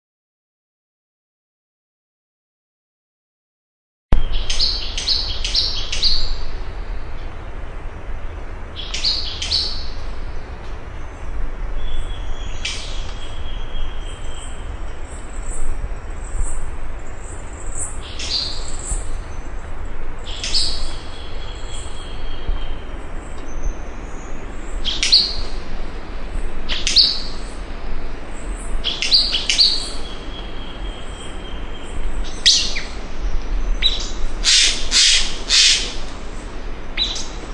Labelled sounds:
Beautiful Jay (Cyanolyca pulchra)
- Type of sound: song
- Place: Altaquer, RN Rio Nambi, Narino, Colombia
- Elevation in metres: 1400
- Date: 2006-12-29